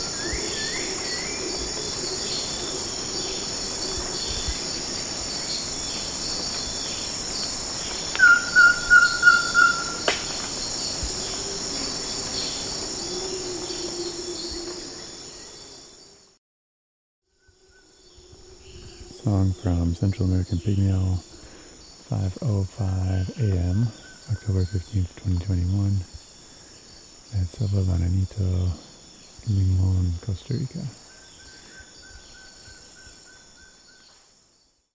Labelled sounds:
Central American Pygmy Owl (Glaucidium griseiceps)
- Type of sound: song